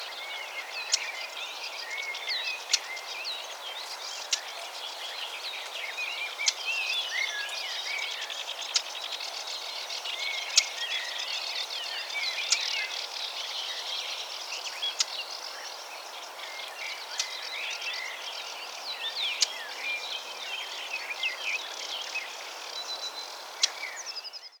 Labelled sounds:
Sedge Warbler (Acrocephalus schoenobaenus)
- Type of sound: call
- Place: Viikki-Vanhankaupunginlahti, Helsinki, Uusimaa, Finland
- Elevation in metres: 0
- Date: 2021-05-31 07:30